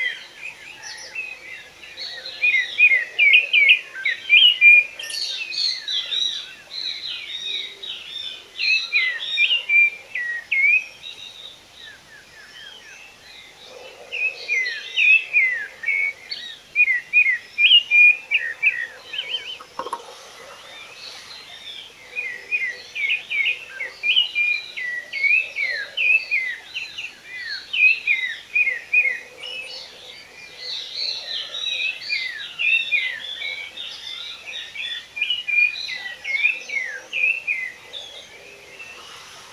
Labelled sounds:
Rufous-bellied Thrush (Turdus rufiventris)
- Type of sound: song